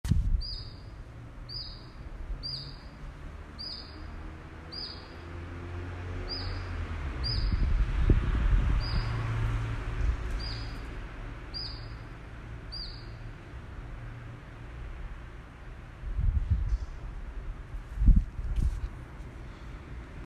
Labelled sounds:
Mountain Chiffchaff (Phylloscopus sindianus)
- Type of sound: call
- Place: Dezful, Khuzestan Province, Iran
- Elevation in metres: 3
- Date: 2020-01-01 15:00
- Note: mountain chiffchaff?